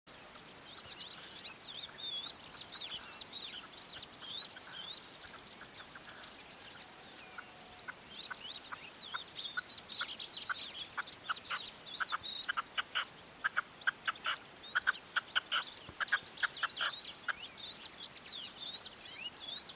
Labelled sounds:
Red-legged Partridge (Alectoris rufa)
- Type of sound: song
- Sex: male
- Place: corredor del guadaíra, sevilla, andalucía, Spain
- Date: 2015-10-14
- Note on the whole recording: Varios machos cantando en una escombrera en proceso de colonización vegetal. El río Guadaira es un cauce no demasiado amplio y cuyas aguas tienen cierta influencia mareal. Sus orillas están en parte cubiertas por carrizo, taray, y algunos restos de bosque de ribera. El resto de la zona está muy antropizado, con cultivos, naves, cercados ganaderos y eriales